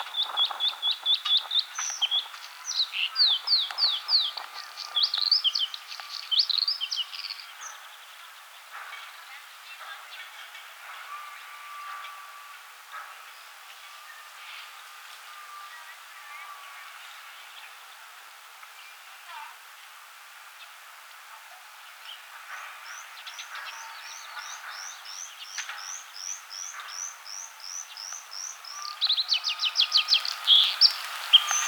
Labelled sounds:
Bluethroat (Luscinia svecica)
- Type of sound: song
- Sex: male
- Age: adult
- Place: Bor, Borskiy Rayon, Nizhegorodskaya oblast', Russian Federation
- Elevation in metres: 70
- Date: 2020-05-05 14:56